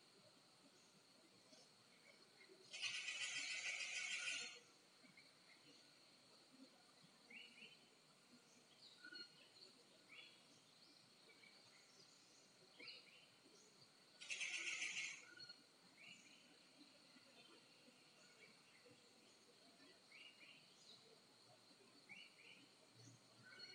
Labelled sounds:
Rufous Treepie (Dendrocitta vagabunda)
- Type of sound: song